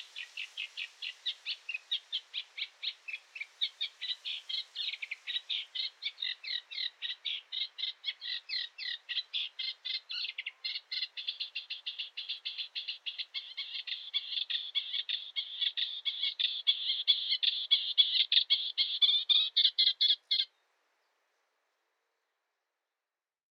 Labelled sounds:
Eurasian Reed Warbler (Acrocephalus scirpaceus)